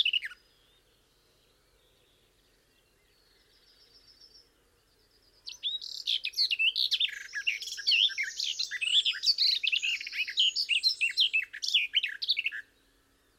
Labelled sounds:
Garden Warbler (Sylvia borin)
- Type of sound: song